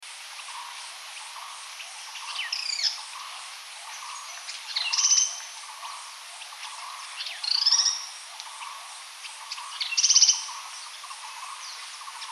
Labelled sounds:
Mountain Tailorbird (Phyllergates cucullatus)
- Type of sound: song
- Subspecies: cucullatus
- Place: Mount Kerinci, West Sumatra, Sumatra, Indonesia
- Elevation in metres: 2000
- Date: 2016-07-04 08:20